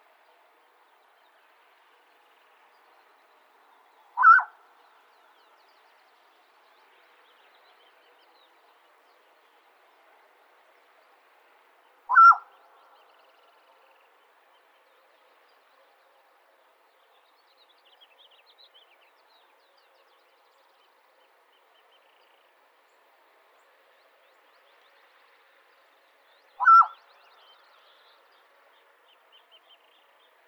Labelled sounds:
Mountain Quail (Oreortyx pictus)
- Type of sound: song